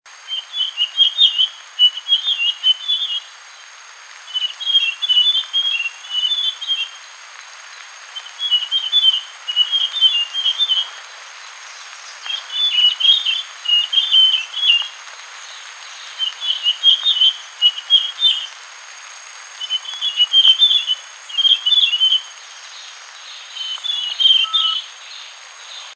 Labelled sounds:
Archer's Ground Robin (Cossypha archeri)
- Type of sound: song
- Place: Mubwindi trail, Ruhija, Bwindi Impenetrable Forest, Uganda
- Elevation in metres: 2200
- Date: 2012-09-08 12:00